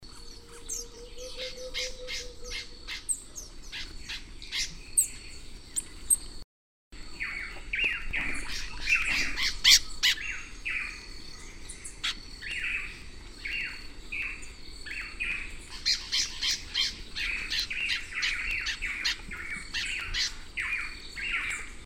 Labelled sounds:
Grey-hooded Flycatcher (Mionectes rufiventris)
- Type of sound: call
- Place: Ubatuba, SP. Folha Seca, Brazil
- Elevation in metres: 10
- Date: 2001-09-09 08:20
- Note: Deforested patch with scattered trees - calls of three birds chasing each other in canopy of 10m high tree